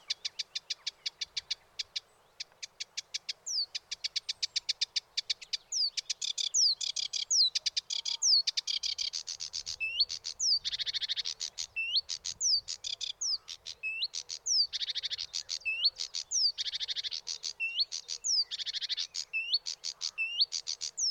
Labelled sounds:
Sedge Warbler (Acrocephalus schoenobaenus)
- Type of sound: song